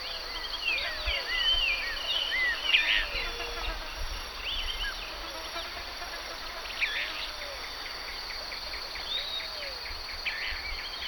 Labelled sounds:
Lesser Elaenia (Elaenia chiriquensis)
- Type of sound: song